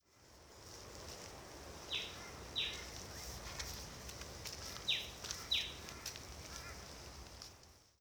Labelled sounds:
Eastern Yellow Robin (Eopsaltria australis)
- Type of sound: call
- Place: Byron Bay, Byron Shire Council, New South Wales, Australia
- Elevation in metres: 50
- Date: 2017-08-21 10:00
- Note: High pass filter used. I think Eastern Yellow Robin